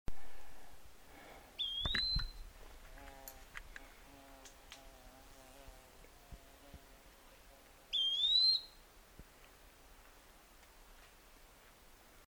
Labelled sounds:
Eastern Wood Pewee (Contopus virens)
- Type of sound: Call
- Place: Altos del Torreón, Altos de Cerro Azul, Panama
- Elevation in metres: 800
- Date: 2011-09-26